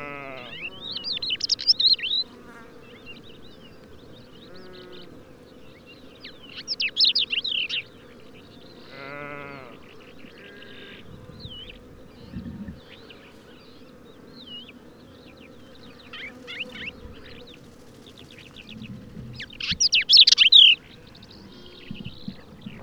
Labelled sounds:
Thekla's Lark (Galerida theklae)
- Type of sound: song